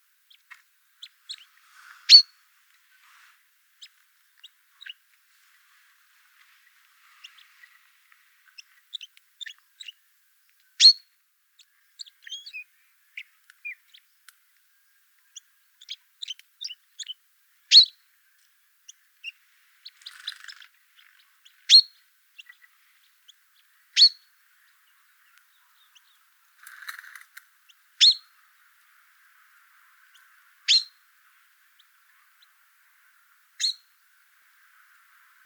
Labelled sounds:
Common Chaffinch (Fringilla coelebs)
- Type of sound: call